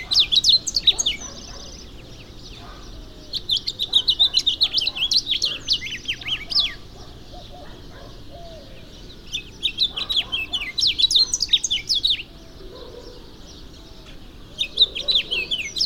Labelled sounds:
House Finch (Haemorhous mexicanus)
- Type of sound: song